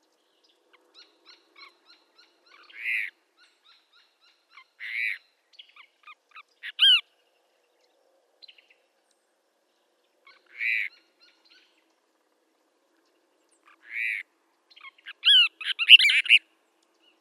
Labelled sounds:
Cassin's Kingbird (Tyrannus vociferans)